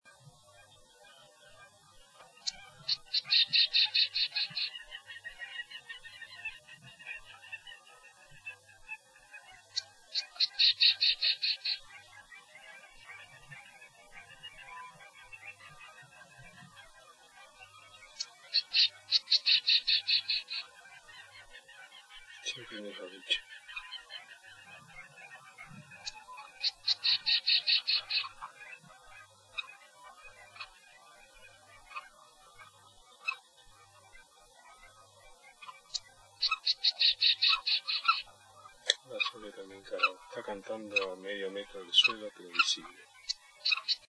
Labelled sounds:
Lesser Grass Finch (Emberizoides ypiranganus)
- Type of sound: song
- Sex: male
- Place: Estancia S. Juan Poriahu, Corrientes -27.42, -57.11, Argentina
- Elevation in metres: 70
- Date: 1998-06-13 18:00
- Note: Songs of one territorial male. One of about 8 males singing in 1 ha of grassland